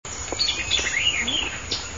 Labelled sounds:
White-eyed Vireo (Vireo griseus)
- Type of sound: song
- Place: Lamanai Archaeological Site, Indian Church Village, Orangewalk Distric, Belize
- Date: 2005-03-23